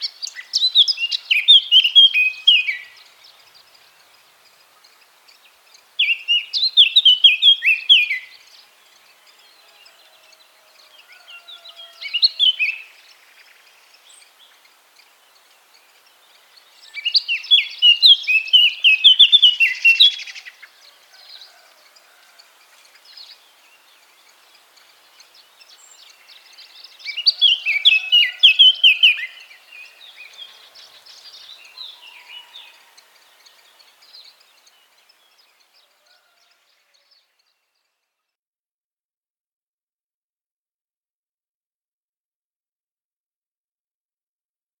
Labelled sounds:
Eurasian Blackcap (Sylvia atricapilla)
- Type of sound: song